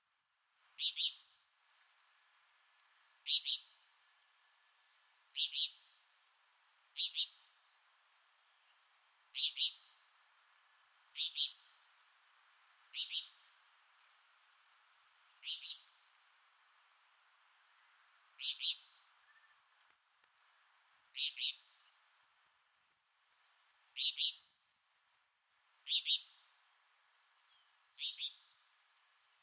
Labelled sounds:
Yellow-billed Shrike (Corvinella corvina)
- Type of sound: call
- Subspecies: corvina
- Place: Lac Rose, Rufisque, Senegal
- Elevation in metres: 2
- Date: 2015-08-08 13:00
- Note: Same bird as XC267252